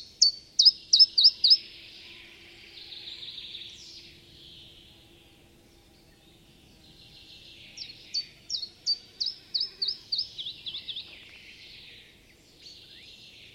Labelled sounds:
Common Chiffchaff (Phylloscopus collybita)
- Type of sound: song